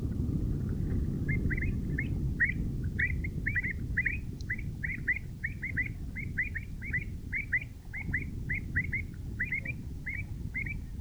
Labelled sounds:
Pied Avocet (Recurvirostra avosetta)
- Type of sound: call
- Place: Oldzeyte, O'lziit, Ovorkhangai, Mongolia
- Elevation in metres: 1700
- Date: 2023-05-28 22:31